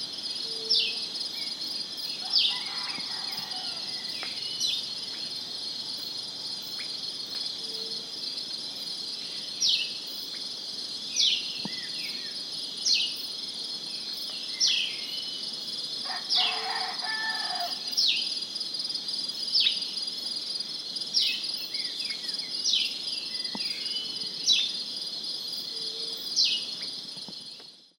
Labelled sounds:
Chivi Vireo (Vireo chivi)
- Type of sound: call